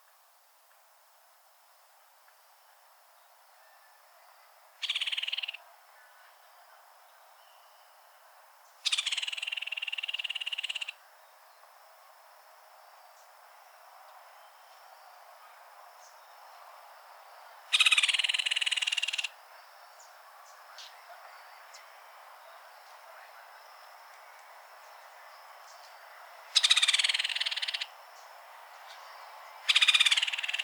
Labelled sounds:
Red-crowned Woodpecker (Melanerpes rubricapillus)
- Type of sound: alarm call, call
- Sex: male
- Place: Universidad del Quindío, Armenia, Quindio, Colombia
- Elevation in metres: 1500
- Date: 2007-11-07 16:50
- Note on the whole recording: Ref OHM003B 0709. Un individuo en borde de bosque, forrajeando en corteza cerca al nido. 10m. Vocalizacion natural